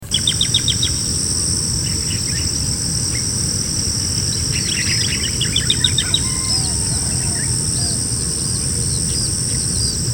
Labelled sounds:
Striated Grassbird (Megalurus palustris)
- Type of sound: song
- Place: Westgrove Heights, Silang, Cavite Province, Luzon, Philippines
- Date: 2006-01-01